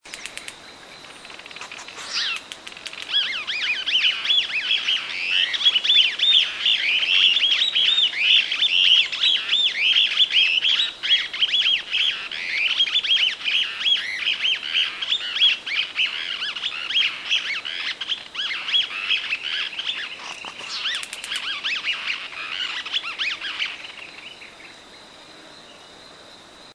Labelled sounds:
Three-toed Jacamar (Jacamaralcyon tridactyla)
- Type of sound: song
- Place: Macarani, Reserva do Passarinho, state of Bahia, Brazil
- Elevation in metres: 700
- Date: 2010-06-21